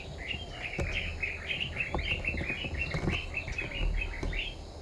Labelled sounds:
White-browed Bulbul (Pycnonotus luteolus)
- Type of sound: song
- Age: adult
- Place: Hanchinal, Bijapur, Karnataka, India
- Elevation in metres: 550
- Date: 2019-12-29 07:00